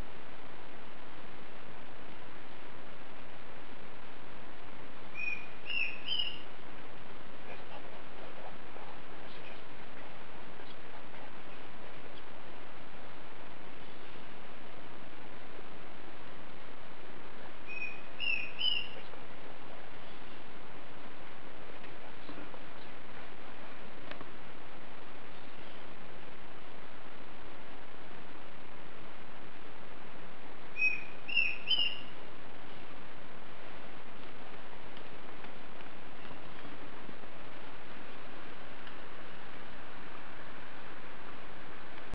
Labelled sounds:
Cundinamarca Antpitta (Grallaria kaestneri)